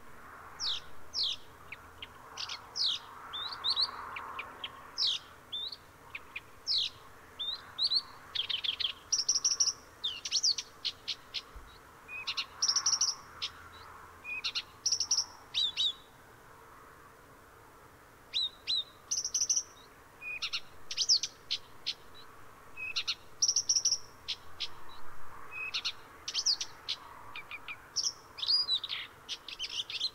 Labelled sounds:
Blyth's Reed Warbler (Acrocephalus dumetorum)